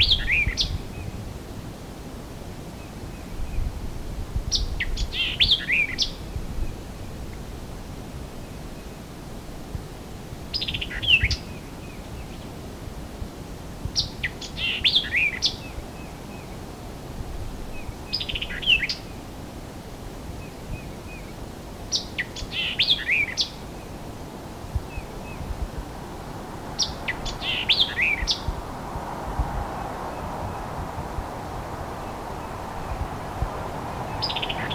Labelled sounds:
White-eyed Vireo (Vireo griseus)
- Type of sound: song